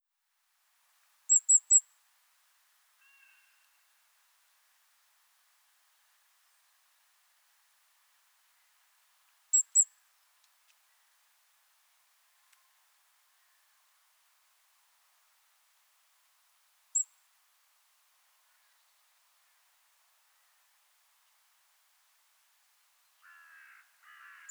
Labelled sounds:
Common Firecrest (Regulus ignicapilla)
- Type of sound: call
- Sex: male
- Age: adult
- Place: Astorga (near Velilla de la Reina), León, Castile and León, Spain
- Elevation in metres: 950
- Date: 2023-12-15 11:30
- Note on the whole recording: Adult male calling when catching insects in a Holm oak